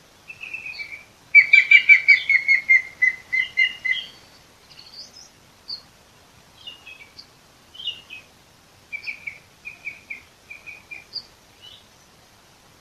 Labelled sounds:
Grey-headed Woodpecker (Picus canus)
- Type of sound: song